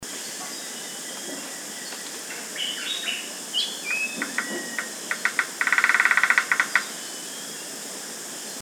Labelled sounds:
White-browed Piculet (Sasia ochracea)
- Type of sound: drumming
- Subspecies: ochracea
- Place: Cát Tiên National Park, Tân Phú, Dong Nai, Vietnam
- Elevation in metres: 140
- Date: 2014-03-14 10:21